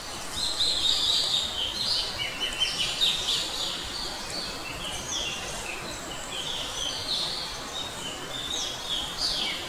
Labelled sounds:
Square-tailed Bulbul (Hypsipetes ganeesa)
- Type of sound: call
- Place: Sairandhri, Silent Valley NP, Palakkad, Kerala, India
- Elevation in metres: 1000
- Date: 2015-12-08 11:03